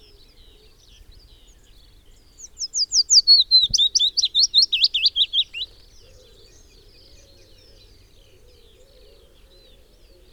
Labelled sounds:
Willow Warbler (Phylloscopus trochilus)